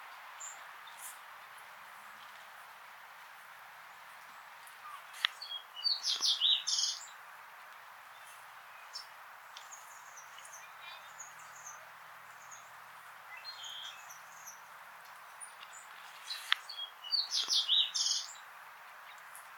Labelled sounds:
Sooty Fox Sparrow (Passerella unalaschcensis)
- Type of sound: call
- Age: adult
- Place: Swan Lake, Victoria, Vancouver Island, BC, Canada
- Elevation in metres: 10
- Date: 2021-11-28 14:45
- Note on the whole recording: Vocalizations from single individual moving in dense shrubs and woods of flooded forest